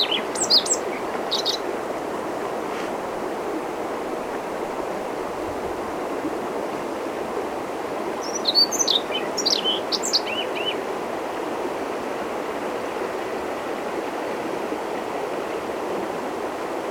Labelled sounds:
Siberian Rubythroat (Calliope calliope)
- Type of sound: song